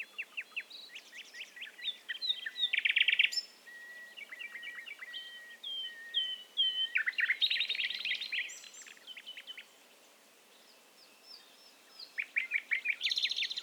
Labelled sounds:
Common Nightingale (Luscinia megarhynchos)
- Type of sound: song